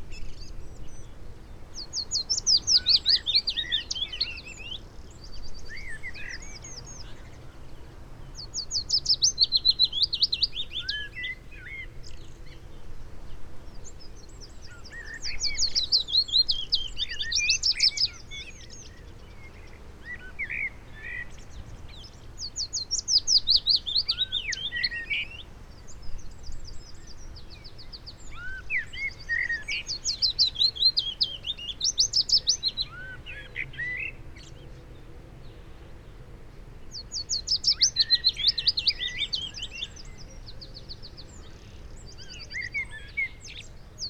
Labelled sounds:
Willow Warbler (Phylloscopus trochilus)
- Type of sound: song